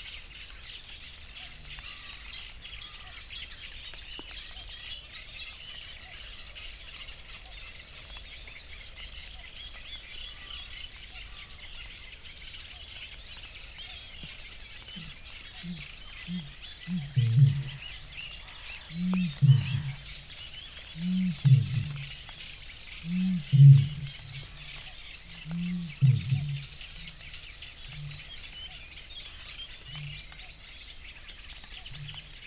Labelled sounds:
Eurasian Bittern (Botaurus stellaris)
- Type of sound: song